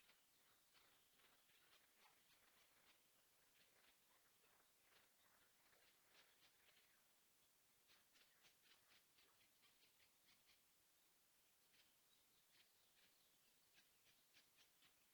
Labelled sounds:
Eurasian Reed Warbler (Acrocephalus scirpaceus)
- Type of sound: song